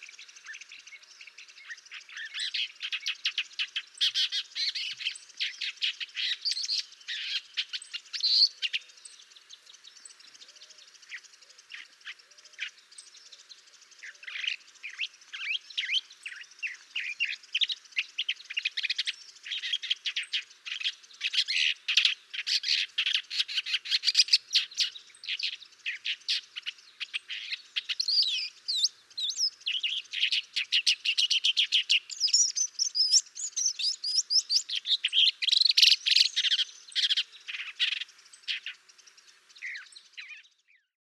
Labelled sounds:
White-banded Mockingbird (Mimus triurus)
- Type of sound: song